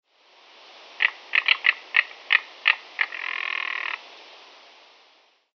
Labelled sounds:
Crested Caracara (Caracara plancus)
- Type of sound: song
- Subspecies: plancus
- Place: PN Lago Puelo, Chubut, Argentina